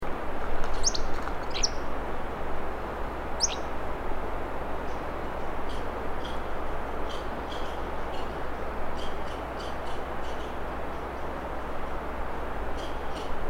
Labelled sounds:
Hammond's Flycatcher (Empidonax hammondii)
- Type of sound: song
- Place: Nature Conservancy South Fork Preserve, San Miguel County, Colorado, United States
- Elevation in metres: 2500
- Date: 2014-06-25 06:35
- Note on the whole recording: Extended cut of natural song, from inside stand of douglas-fir/aspen grove. Relocated to new position after pause